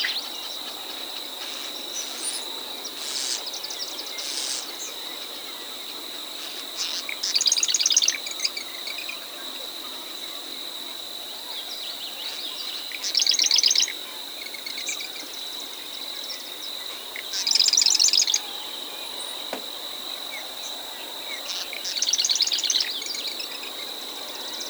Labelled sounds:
Marsh Wren (Cistothorus palustris)
- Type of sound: song